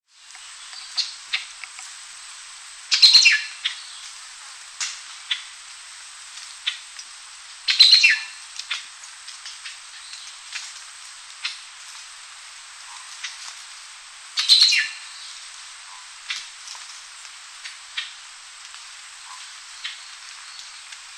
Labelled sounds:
Velvet-fronted Grackle (Lampropsar tanagrinus)
- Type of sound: call, song
- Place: Caño Colorado, Monagas, Venezuela
- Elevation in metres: 0
- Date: 1994-03-05
- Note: ID certainty 100%. (Archiv. tape 8 side A track 32 seq. A)